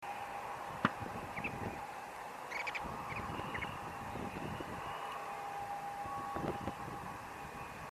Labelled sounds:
Ruddy Turnstone (Arenaria interpres)
- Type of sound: flight call
- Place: Ludo (Quinta do Lago near Almancil), Loulé, Faro, Portugal
- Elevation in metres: 0
- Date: 2019-08-20 18:30
- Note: Airport noise